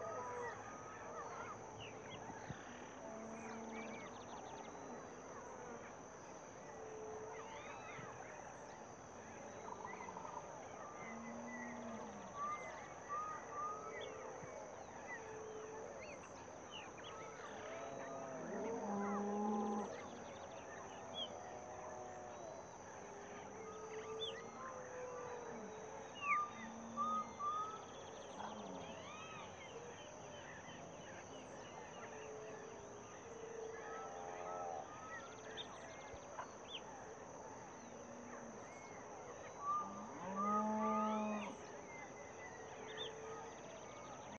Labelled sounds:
Undulated Tinamou (Crypturellus undulatus)
- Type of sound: call